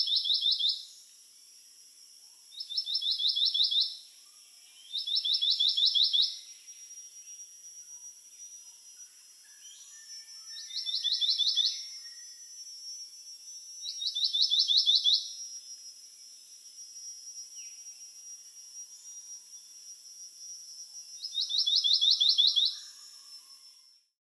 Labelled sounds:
Black-naped Monarch (Hypothymis azurea)
- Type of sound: song